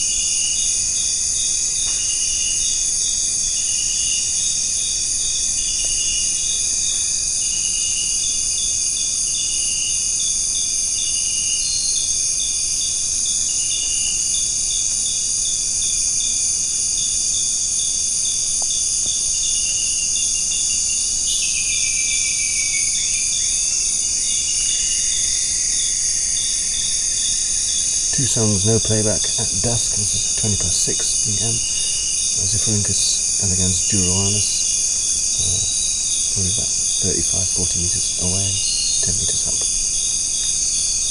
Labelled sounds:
Elegant Woodcreeper (Xiphorhynchus elegans)
- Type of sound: song